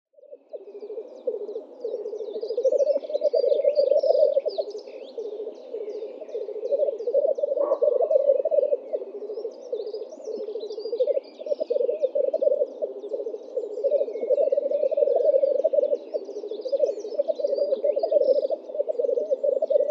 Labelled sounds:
Black Grouse (Lyrurus tetrix)
- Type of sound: song
- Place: Le Dévoluy, Hautes-Alpes, Provence-Alpes-Côte d'Azur, France
- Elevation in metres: 1000
- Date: 2011-05-17